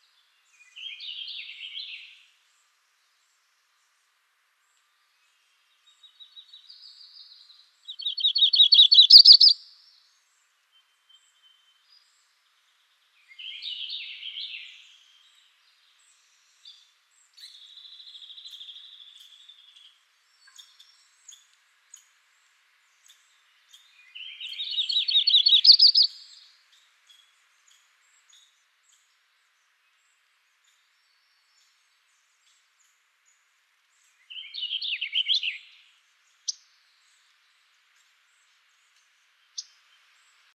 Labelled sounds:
Audubon's Warbler (Setophaga auduboni)